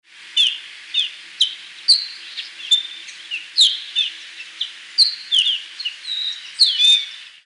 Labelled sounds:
Greyish Baywing (Agelaioides badius)
- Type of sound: song
- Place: Laguna Alalay, Cochabamba, Bolivia
- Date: 2000-09-22